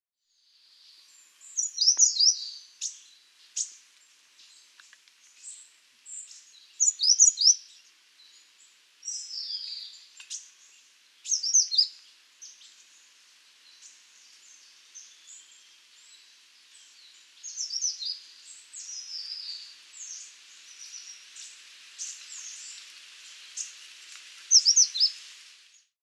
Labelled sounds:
Ashy-throated Warbler (Phylloscopus maculipennis)
- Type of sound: song
- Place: Eagle Nest pass area, Arrunachal Pradesh, India
- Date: 2018-03-31 10:00